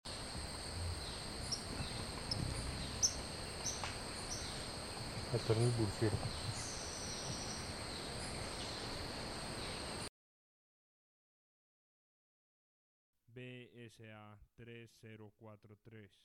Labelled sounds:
Straight-billed Hermit (Phaethornis bourcieri)
- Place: PNN Chiribiquete, cuñaré, Colombia
- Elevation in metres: 350
- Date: 2000-01-11